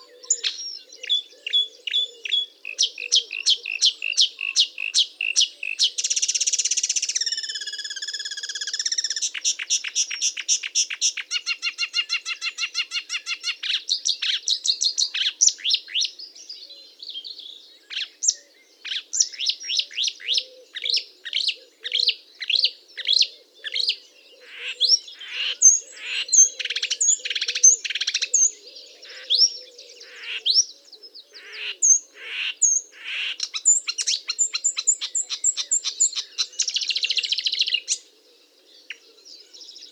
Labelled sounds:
Marsh Warbler (Acrocephalus palustris)
- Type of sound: song